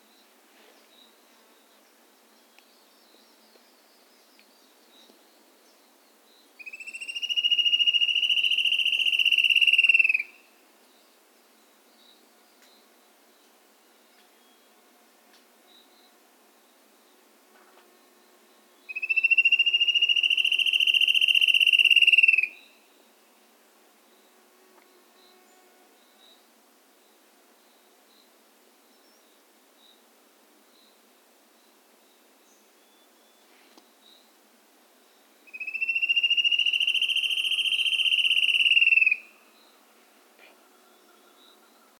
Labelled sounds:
Spot-backed Antshrike (Hypoedaleus guttatus)
- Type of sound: song